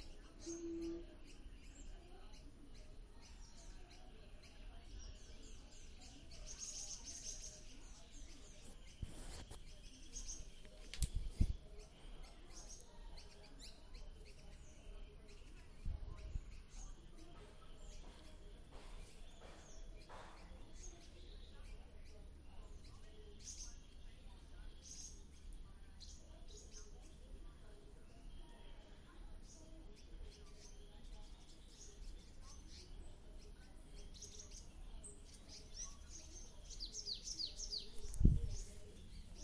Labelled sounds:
Black-naped Monarch (Hypothymis azurea)
- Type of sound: call